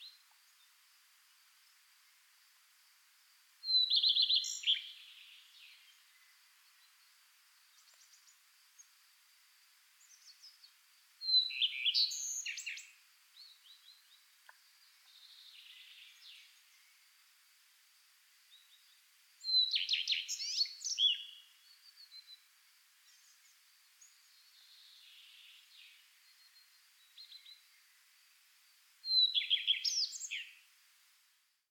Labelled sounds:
Common Redstart (Phoenicurus phoenicurus)
- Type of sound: song